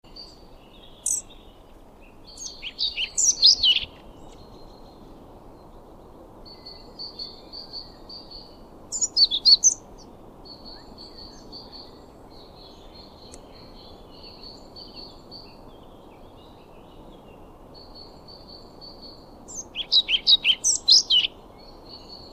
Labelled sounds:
European Pied Flycatcher (Ficedula hypoleuca)
- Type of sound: song
- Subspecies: hypoleuca
- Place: Viernheimer Heide, Germany
- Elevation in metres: 98
- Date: 2010-04-25 09:30